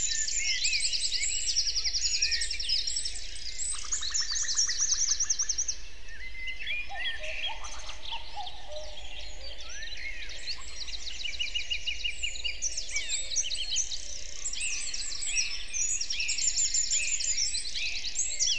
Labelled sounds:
Common Cuckoo (Cuculus canorus)
- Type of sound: call, song
- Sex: female, male
- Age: adult
- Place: Bishops Wood, near Chipnall, Shropshire/Staffordshire, England, United Kingdom
- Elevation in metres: 140
- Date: 2021-05-17 04:30
- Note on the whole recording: Female song with male song variant and male calls